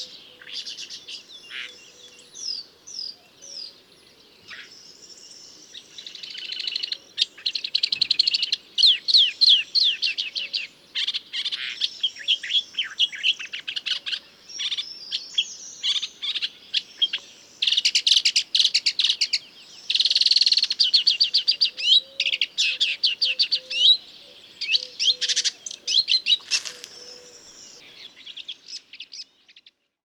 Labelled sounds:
Woodchat Shrike (Lanius senator)
- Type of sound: song
- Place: PN de Monfrague, Extremadura, Spain
- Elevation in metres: 280
- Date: 2013-04-03 11:21